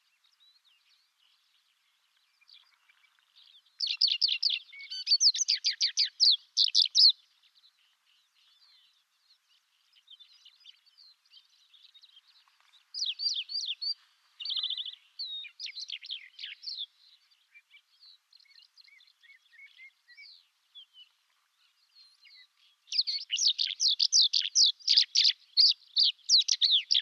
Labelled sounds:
Athi Short-toed Lark (Alaudala athensis)